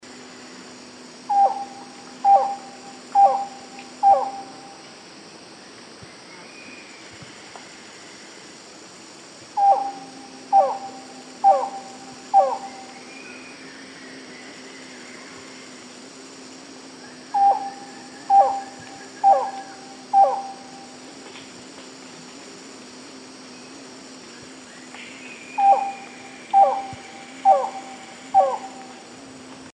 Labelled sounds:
Amazonian Antpitta (Hylopezus berlepschi)
- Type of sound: song
- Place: Rio São Tomé, Parque Nacional do Juruena, Apiacás, Mato Grosso, Brazil
- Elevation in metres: 117
- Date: 2008-03-04 16:31
- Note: DCB 613-9a